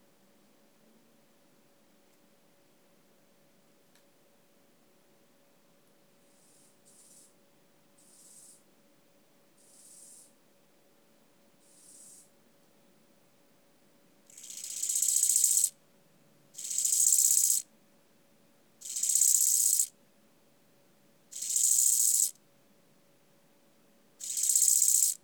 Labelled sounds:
Eisentraut's Bow-winged Grasshopper (Chorthippus eisentrauti)
- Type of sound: calling song